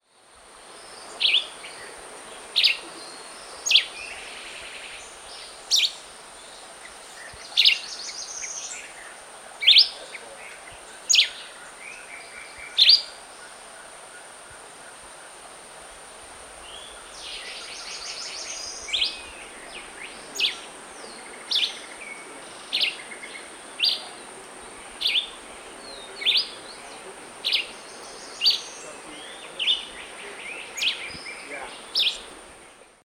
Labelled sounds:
Yellow-green Vireo (Vireo flavoviridis)
- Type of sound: song
- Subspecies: flavoviridis
- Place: Upper Cajón del Carrizo, San Pedro de la Cueva, Sonora, Mexico
- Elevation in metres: 600
- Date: 2022-07-25 9:38